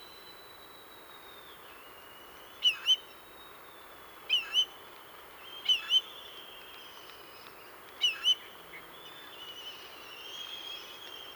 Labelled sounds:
Bristle-thighed Curlew (Numenius tahitiensis)
- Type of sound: call